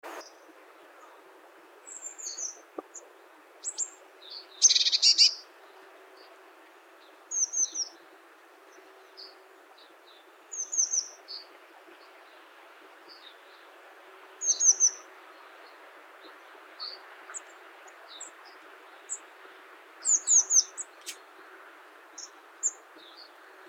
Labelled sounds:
Eurasian Blue Tit (Cyanistes caeruleus)
- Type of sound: alarm call, song
- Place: East of AWO-Wohnheim, Haunstetten Ost - & here Augsburger Stadtwald, Germany
- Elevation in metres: 500
- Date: 2018-01-11 10:30